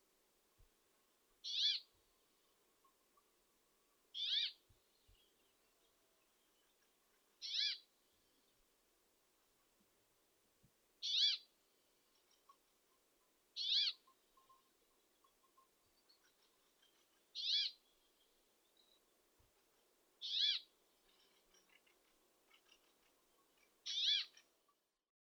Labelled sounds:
Brambling (Fringilla montifringilla)
- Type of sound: call